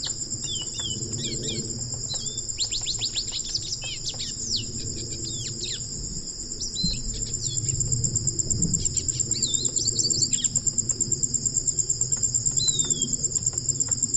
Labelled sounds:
Lesser Goldfinch (Spinus psaltria)
- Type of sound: song